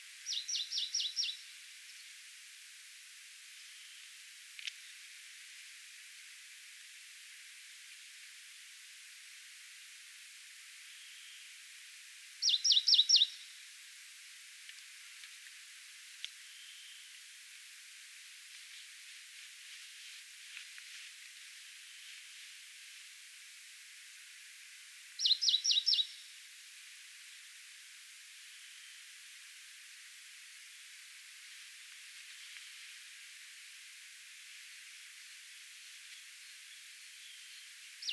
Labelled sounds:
Dusky Warbler (Phylloscopus fuscatus)
- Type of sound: song
- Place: Baikal Ringing Station, Tankhoy, Irkutsk, Russian Federation
- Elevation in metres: 440
- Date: 2018-06-09 08:24